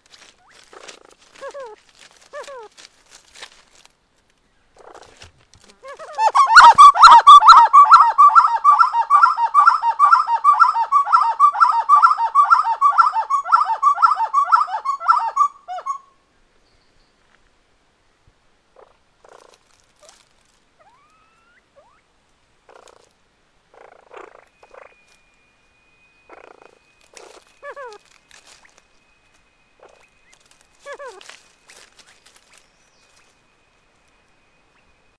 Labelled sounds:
Spot-winged Wood Quail (Odontophorus capueira)